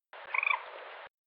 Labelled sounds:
Common Moorhen (Gallinula chloropus)
- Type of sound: call
- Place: Ngorongoro, Arusha Region, Tanzania
- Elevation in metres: 1700
- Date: 2018-06-10 11:30